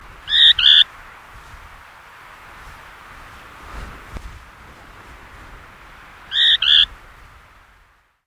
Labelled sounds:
Dunlin (Calidris alpina)
- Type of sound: call
- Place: Berlevåg, Finnmark, Norway
- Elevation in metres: 0
- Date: 2009-07-01 07:00